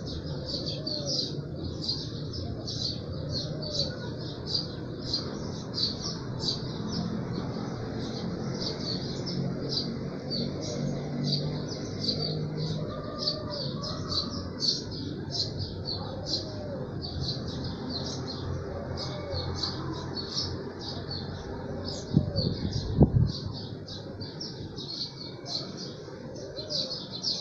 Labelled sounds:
African Collared Dove (Streptopelia roseogrisea)
- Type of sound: song